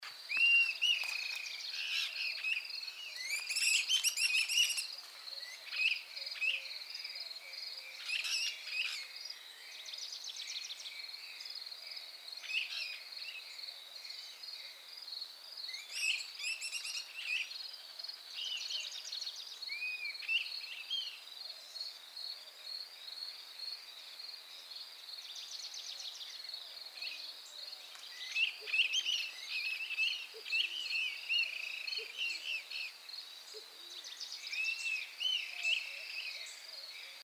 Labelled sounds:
Dusky-capped Flycatcher (Myiarchus tuberculifer)
- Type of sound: call, interaction calls
- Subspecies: olivascens
- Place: Portal, Arizona, United States
- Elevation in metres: 1400
- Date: 2012-06-23 05:51